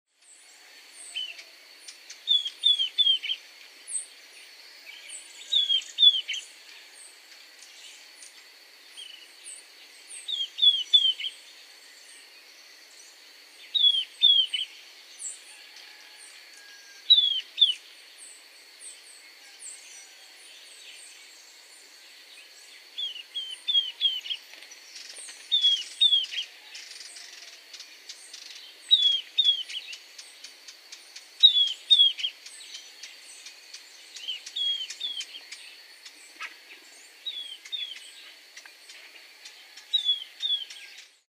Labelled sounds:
Southern Beardless Tyrannulet (Camptostoma obsoletum)
- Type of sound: song
- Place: Reserva Las Tangaras, Mindo, Pichincha, Ecuador
- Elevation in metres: 1400
- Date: 2013-12-05 06:58